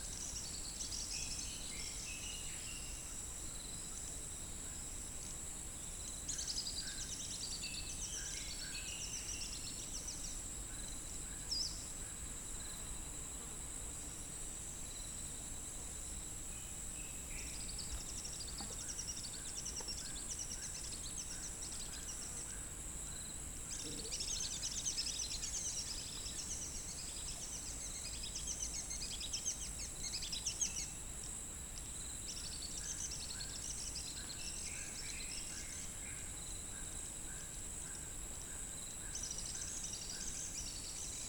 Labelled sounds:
White-rumped Swiftlet (Aerodramus spodiopygius)
- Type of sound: flight call